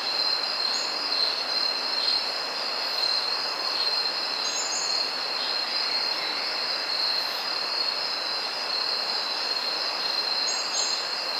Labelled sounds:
Snowy-browed Flycatcher (Ficedula hyperythra)
- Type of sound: call
- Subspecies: audacis
- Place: Mt Waiwuli near Letwurung, East Babar, Maluku Barat Daya, Maluku, Indonesia
- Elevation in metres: 240
- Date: 2010-10-07 08:30